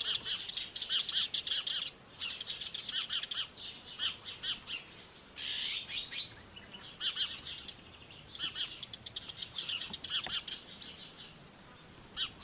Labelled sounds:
House Sparrow (Passer domesticus)